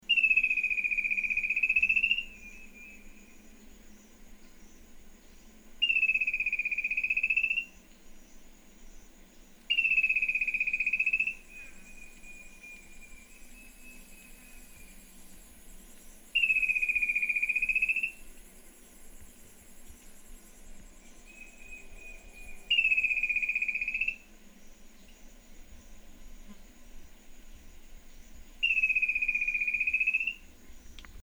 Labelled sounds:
Rufous-capped Antthrush (Formicarius colma)
- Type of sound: song
- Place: Santos, São Paulo, Brazil
- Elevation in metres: 100
- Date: 2015-01-12 09:00